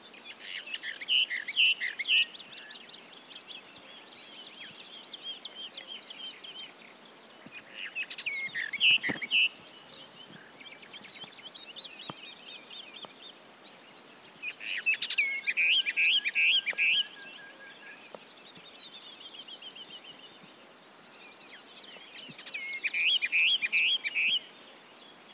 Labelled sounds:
Western Orphean Warbler (Curruca hortensis)
- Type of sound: song
- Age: adult
- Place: Arrondissement de Grasse (near Courmes), Alpes-Maritimes, Provence-Alpes-Côte d'Azur, France
- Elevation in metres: 950
- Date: 2023-06-04 08:26